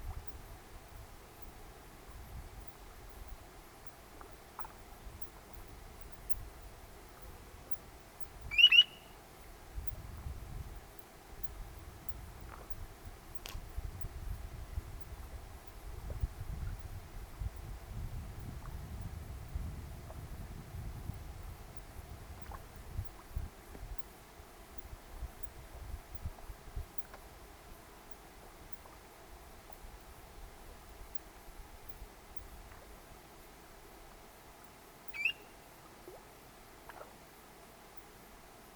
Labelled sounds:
Terek Sandpiper (Xenus cinereus)
- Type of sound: call